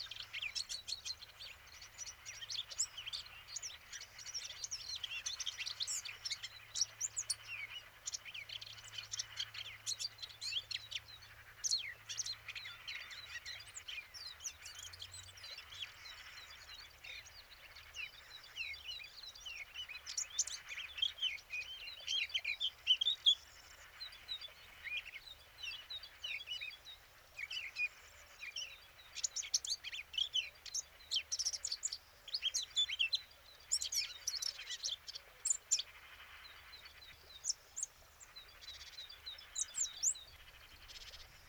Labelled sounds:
Eurasian Blackcap (Sylvia atricapilla)
- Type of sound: song